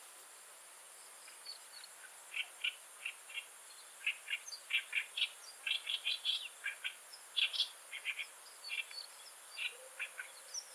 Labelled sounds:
Oriental Reed Warbler (Acrocephalus orientalis)
- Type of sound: song
- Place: That Luang lake & fields, Vientiane Prefecture, Laos
- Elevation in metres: 170
- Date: 2021-09-30 08:00